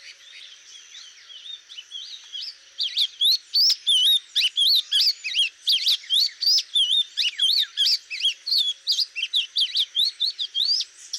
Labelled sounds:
Wing-barred Seedeater (Sporophila americana)
- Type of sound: song